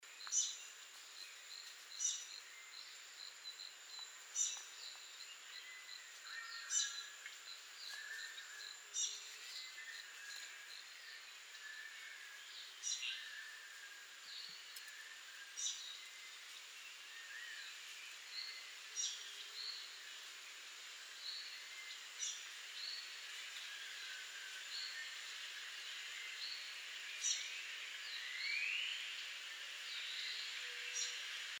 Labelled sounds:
Magnolia Warbler (Setophaga magnolia)
- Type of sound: call
- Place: Paval, Chiapas, Mexico
- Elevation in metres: 500
- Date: 2015-03-28 17:52
- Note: call of wintering bird